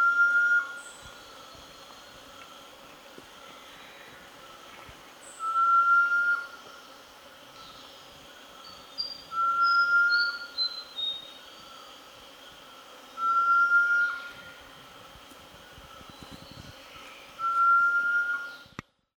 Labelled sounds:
Rufous-throated Partridge (Arborophila rufogularis)
- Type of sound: song